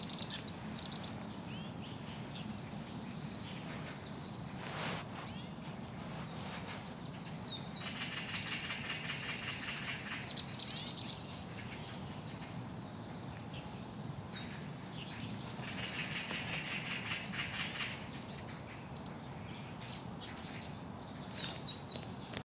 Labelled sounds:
Vinous-throated Parrotbill (Sinosuthora webbiana)